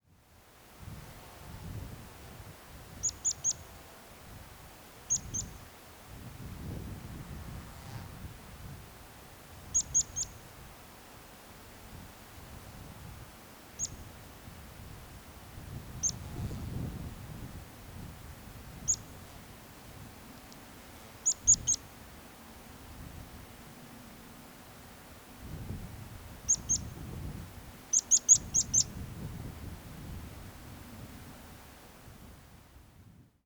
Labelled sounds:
Meadow Pipit (Anthus pratensis)
- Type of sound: call
- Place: Schlappinerjoch, Gargellen, Bez. Bludenz, Vorarlberg, Austria
- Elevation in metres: 2200
- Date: 2021-10-25 13:10